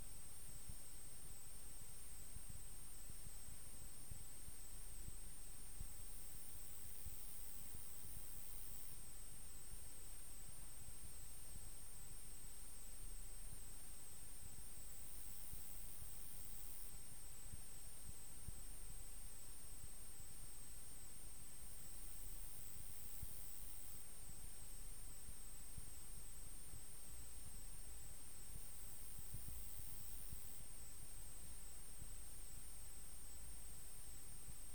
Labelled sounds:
Whitish Meadow Katydid (Conocephalus albescens)
- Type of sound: calling song